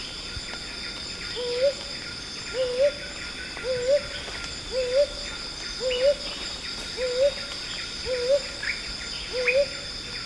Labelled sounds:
Brown Hawk-Owl (Ninox scutulata)
- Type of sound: call
- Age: adult
- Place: Rifle Range Link, CCNR, Singapore
- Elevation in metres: 60
- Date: 2021-03-21 07:00